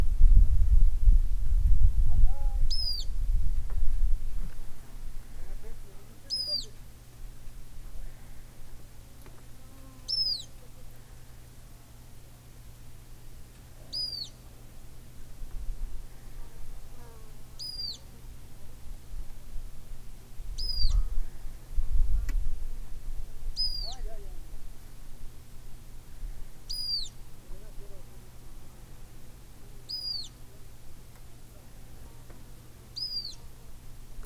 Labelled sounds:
Mouse-colored Thistletail (Asthenes griseomurina)
- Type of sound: call
- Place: Acanama, Loja, Ecuador
- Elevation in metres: 3300
- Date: 2015-02-06 08:30